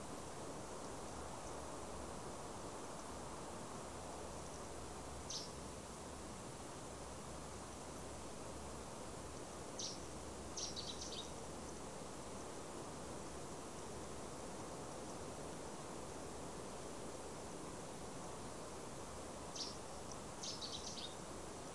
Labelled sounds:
Cetti's Warbler (Cettia cetti)
- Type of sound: song